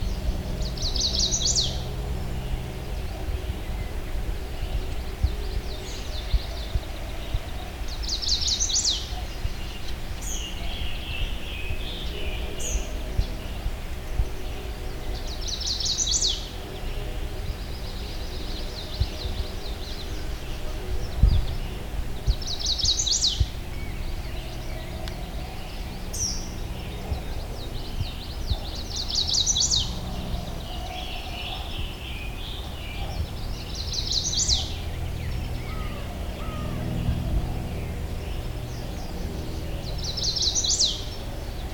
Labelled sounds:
Chestnut-sided Warbler (Setophaga pensylvanica)
- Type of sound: song
- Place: Michigan, Waterloo SRA, United States
- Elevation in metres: 250
- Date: 2008-05-23